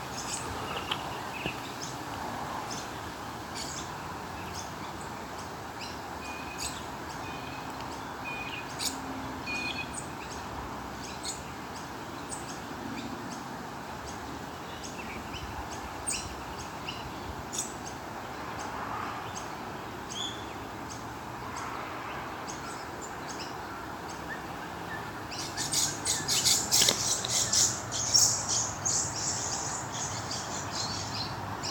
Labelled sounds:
Little Lorikeet (Parvipsitta pusilla)
- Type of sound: call
- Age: adult
- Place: Aspley, Brisbane City, Queensland, Australia
- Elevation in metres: 30
- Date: 2020-09-06 14:17
- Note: soft calls made while feeding in top of eucalyptus tree, followed by flight calls when taking off and leaving the area